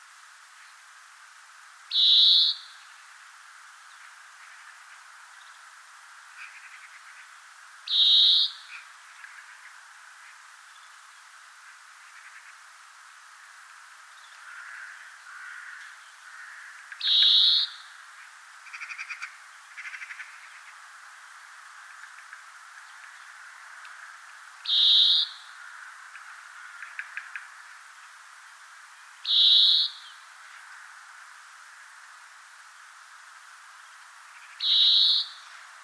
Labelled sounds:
European Greenfinch (Chloris chloris)
- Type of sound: call
- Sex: male
- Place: Balsfjord kommune, Troms, Norway
- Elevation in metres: 110
- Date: 2016-04-24 05:30